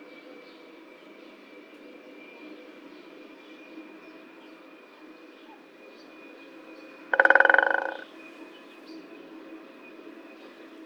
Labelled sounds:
Syrian Woodpecker (Dendrocopos syriacus)